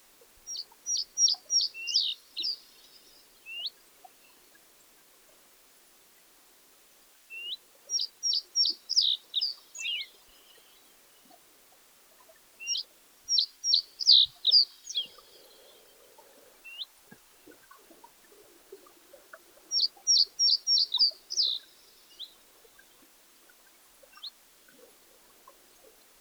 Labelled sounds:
Western Yellow Wagtail (Motacilla flava)
- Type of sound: song
- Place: Folldal, Hedmark, Norway
- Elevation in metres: 900
- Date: 2018-06-26 12:15